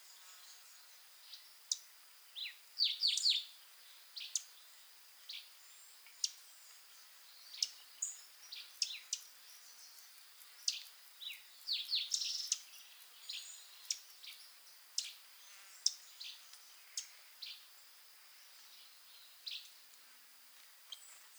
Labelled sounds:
Green-tailed Towhee (Pipilo chlorurus)